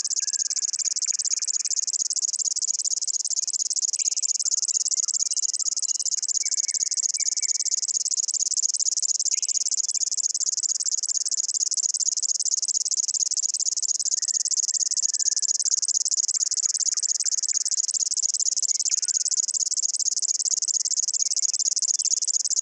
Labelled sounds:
River Warbler (Locustella fluviatilis)
- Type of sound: song